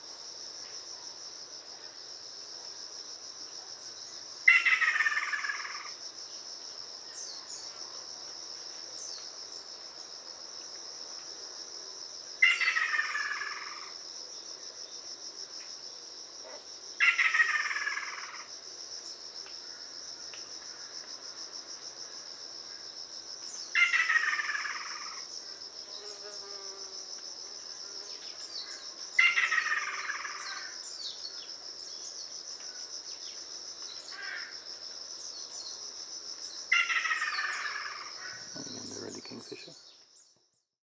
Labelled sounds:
Ruddy Kingfisher (Halcyon coromanda)